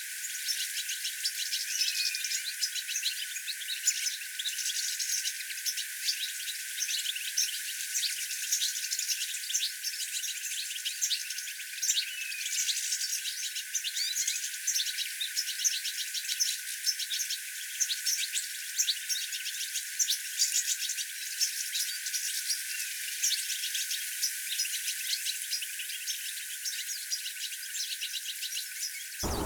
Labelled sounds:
European Goldfinch (Carduelis carduelis)
- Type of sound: call